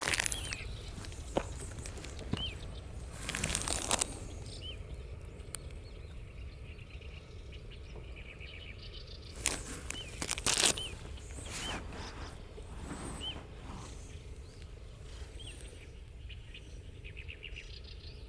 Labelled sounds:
Long-billed Plover (Charadrius placidus)
- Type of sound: call
- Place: Sakae, Imba District, Chiba, Japan
- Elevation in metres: 0
- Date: 2018-05-31 12:57
- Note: calling from a flooded ricefield adjacent to the riverbank.... i am not sure what the reed warbler is that can be heard too... i'll spend another post on that. cheers, Gerben